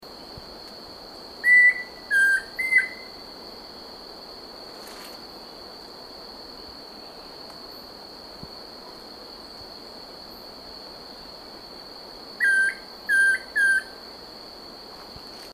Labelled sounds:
White-bellied Antpitta (Grallaria hypoleuca)
- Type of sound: song
- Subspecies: hypoleuca
- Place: Reinita Azul ProAves reserve, Colombia
- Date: 2012-03-18